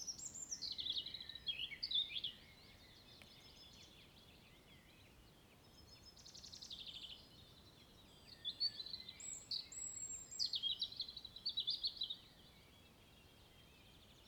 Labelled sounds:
European Robin (Erithacus rubecula)
- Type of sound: song